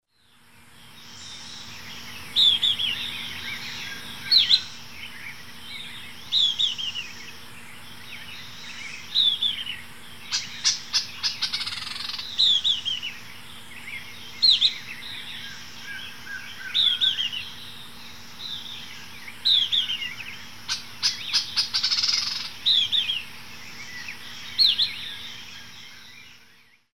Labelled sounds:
Grey-breasted Flycatcher (Lathrotriccus griseipectus)
- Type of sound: dawn song
- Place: Loja: Jorupe Reserve, 4 km E of Macará, Ecuador
- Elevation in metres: 600